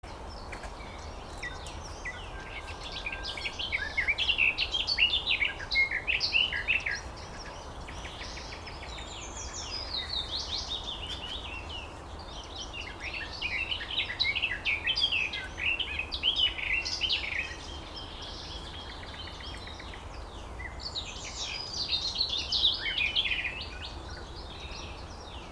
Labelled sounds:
Garden Warbler (Sylvia borin)
- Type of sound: song
- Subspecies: woodwardi
- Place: Cheboksary, gorod Cheboksary, Республика Чувашская - Чувашия, Russian Federation
- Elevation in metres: 190
- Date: 2018-06-02 09:00